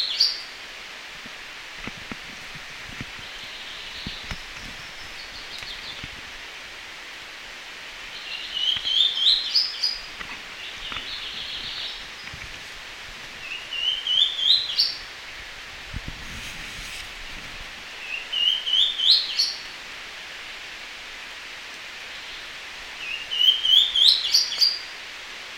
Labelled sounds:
Grey-throated Leaftosser (Sclerurus albigularis)
- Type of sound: song